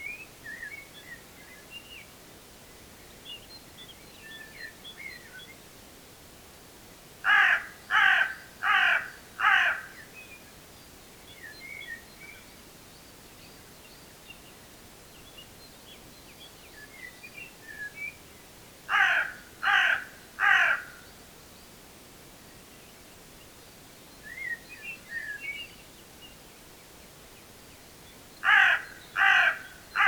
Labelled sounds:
Carrion Crow (Corvus corone)
- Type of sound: call